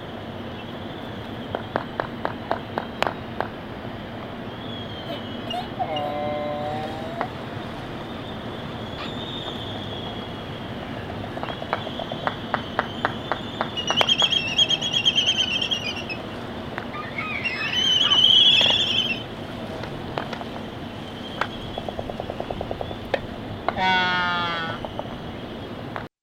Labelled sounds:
Laysan Albatross (Phoebastria immutabilis)